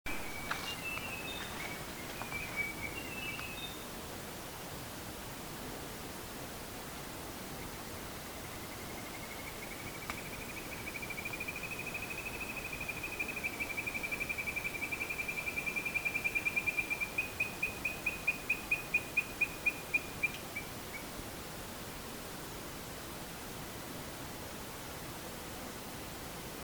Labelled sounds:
Tyrannine Woodcreeper (Dendrocincla tyrannina)
- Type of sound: song
- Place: Reserva Natural Mesenia - Paramillo, Colombia
- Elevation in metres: 2200
- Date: 2012-02-15 07:21